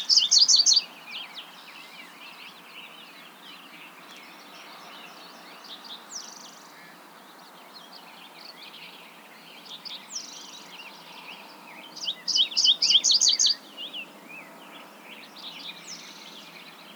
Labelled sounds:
MacGillivray's Warbler (Geothlypis tolmiei)
- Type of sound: song